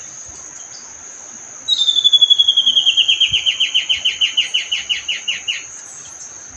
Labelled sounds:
White-bellied Antbird (Myrmeciza longipes)
- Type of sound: aberrant, song
- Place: Hueque, Petit, Falcón, Venezuela
- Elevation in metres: 600
- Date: 2021-10-09 09:00